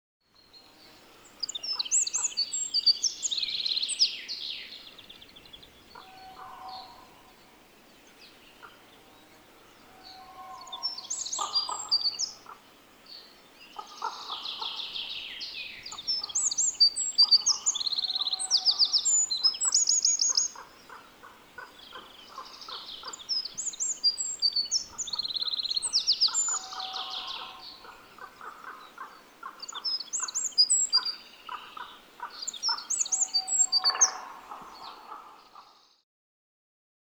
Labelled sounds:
Eurasian Wren (Troglodytes troglodytes)
- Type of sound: song
- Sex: male, uncertain
- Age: adult
- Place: Działdowo (near Księży Dwór), działdowski, warmińsko-mazurskie, Poland
- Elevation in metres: 150
- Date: 2020-04-05 12:30